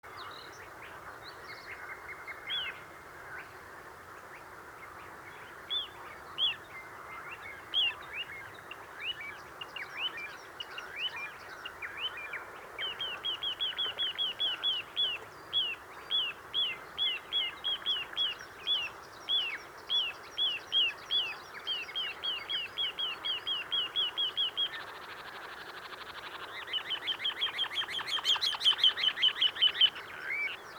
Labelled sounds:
Little Ringed Plover (Charadrius dubius)
- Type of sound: call, song
- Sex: male
- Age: adult
- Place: Mariinsko-Posadskiy rayon, Chuvashia, Russian Federation
- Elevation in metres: 50
- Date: 2023-05-16 23:30